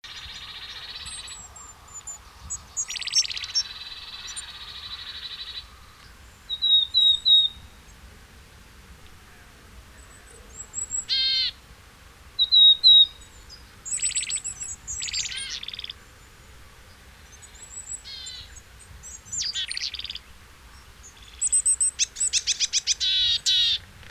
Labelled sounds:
Willow Tit (Poecile montanus)
- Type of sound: alarm call
- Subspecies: salicarius
- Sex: female, male
- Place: Łomianki (near Łomianki Dolne), Warsaw West County, Masovian Voivodeship, Poland
- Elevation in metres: 70
- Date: 2013-04-11 12:00
- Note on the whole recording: 5 birds from 3 neighborhood territories situation was triggered among two singing birds meeting the border (distance than birds stooped to sing among birds was about 30m). 2/3 of recording. (Birds using this voices short after establishing territories - quite short period of the Year)